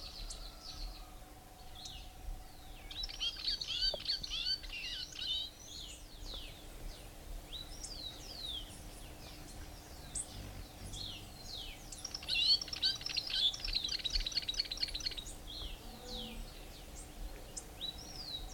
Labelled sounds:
Scarlet-bellied Mountain Tanager (Anisognathus igniventris)